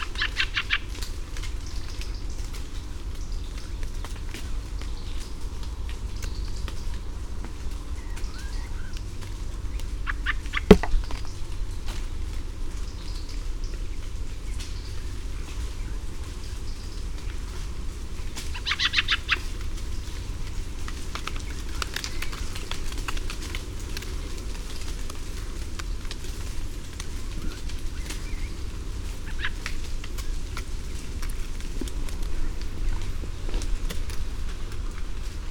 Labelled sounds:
Fieldfare (Turdus pilaris)